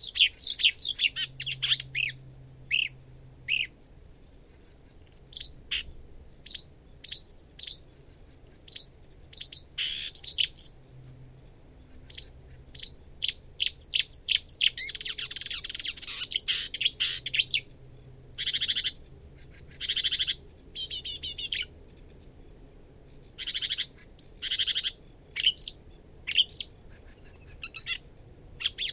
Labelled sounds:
Marsh Warbler (Acrocephalus palustris)
- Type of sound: song